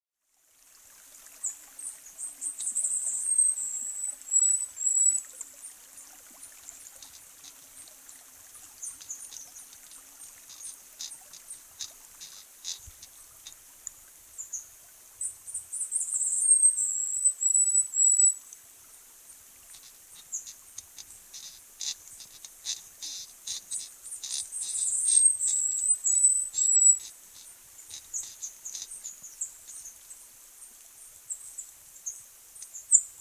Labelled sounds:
Masked Flowerpiercer (Diglossa cyanea)